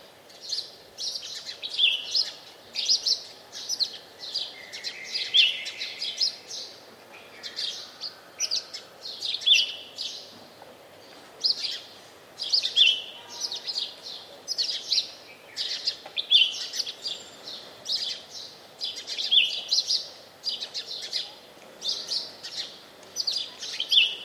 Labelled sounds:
Red-whiskered Bulbul (Pycnonotus jocosus)
- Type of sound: call